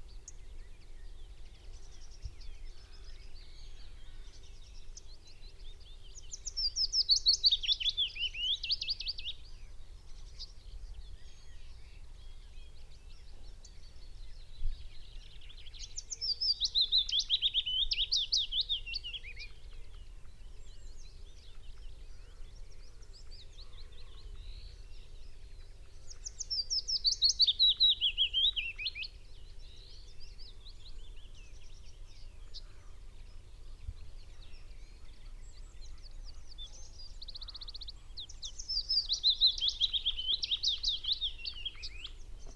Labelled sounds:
Willow Warbler (Phylloscopus trochilus)
- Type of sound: song